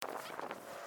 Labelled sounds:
Black Skimmer (Rynchops niger)
- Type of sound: call
- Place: San Diego, San Diego County, California, United States
- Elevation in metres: 0
- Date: 2016-02-17 11:00
- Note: Grunt call from perched bird. Recording amplified 2x and high-pass filtered. One of about 100 birds in the flock